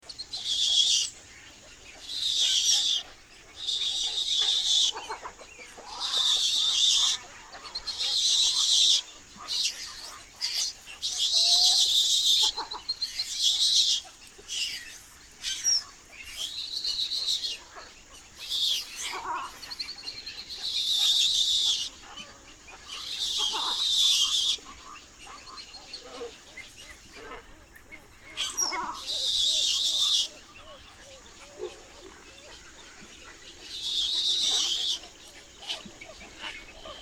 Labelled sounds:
Glossy Ibis (Plegadis falcinellus)
- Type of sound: begging call
- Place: Emeralda Marsh Conservation Area, Lake Co., Florida, United States
- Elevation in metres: 20
- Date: 2012-05-12 10:00
- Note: begging calls from a few nestlings in a large rookery of this species and a number of other heron and egret species